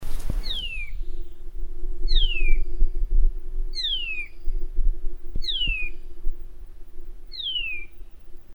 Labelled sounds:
Painted Tiger Parrot (Psittacella picta)
- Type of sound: song
- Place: Papua Barat, top of Baliem Valley, Lake Habbema trek, Indonesia
- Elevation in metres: 3300
- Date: 2019-07-10 17:00